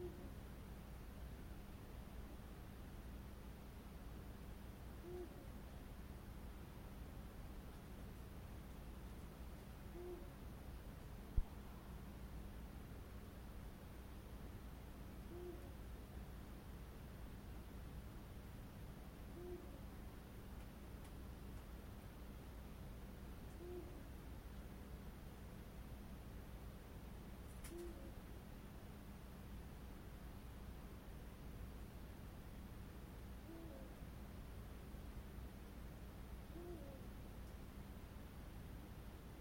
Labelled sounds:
Eurasian Eagle-Owl (Bubo bubo)
- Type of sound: call